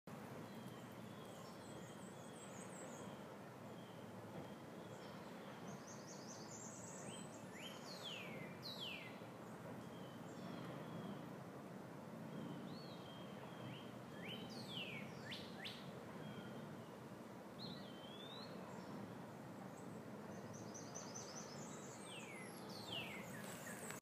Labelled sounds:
Blackburnian Warbler (Setophaga fusca)
- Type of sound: song
- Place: New Kensington, Allegheny County, Pennsylvania, United States
- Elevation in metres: 340
- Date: 2015-05-24 10:30
- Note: Heard singing beginning at seconds 5 and 20